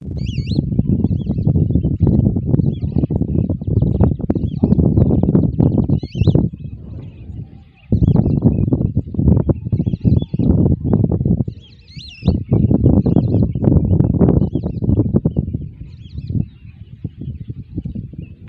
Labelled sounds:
Streaky Seedeater (Crithagra striolata)
- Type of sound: call
- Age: adult
- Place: Rongai, Rombo, Kilimanjaro Region, Tanzania
- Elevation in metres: 2000
- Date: 2021-03-07 10:44
- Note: response to pishing